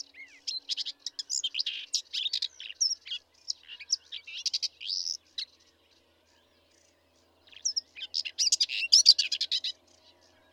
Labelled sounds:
Common Whitethroat (Curruca communis)
- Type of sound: song